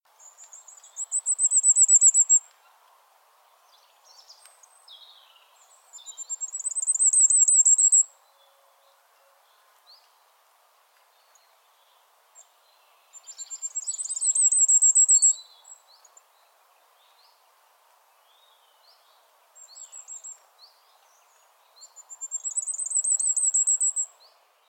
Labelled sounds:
Common Firecrest (Regulus ignicapilla)
- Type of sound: song
- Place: Wileroltigen, Laupen, Bern, Switzerland
- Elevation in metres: 550
- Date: 2018-03-25 12:30